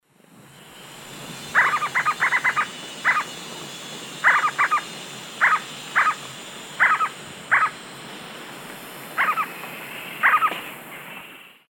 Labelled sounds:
Black-crowned Antshrike (Thamnophilus atrinucha)
- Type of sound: call
- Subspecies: atrinucha
- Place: Esmeraldas: Awacachi Biological Corridor, Río Tululví area, Ecuador
- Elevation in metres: 320